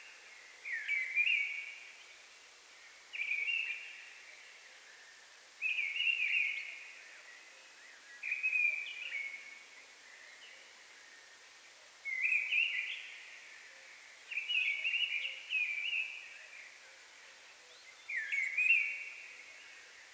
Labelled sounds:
Mistle Thrush (Turdus viscivorus)
- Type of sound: song